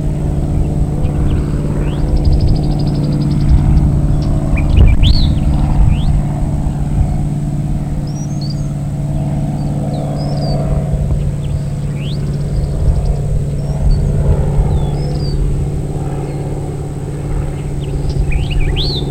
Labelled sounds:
White-eyed Vireo (Vireo griseus)
- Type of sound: song